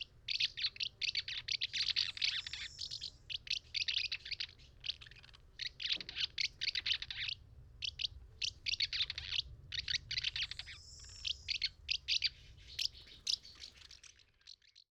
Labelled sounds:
Common House Martin (Delichon urbicum)